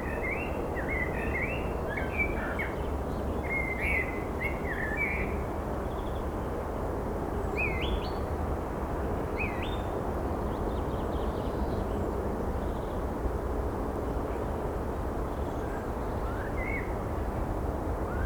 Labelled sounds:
Song Thrush (Turdus philomelos)
- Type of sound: song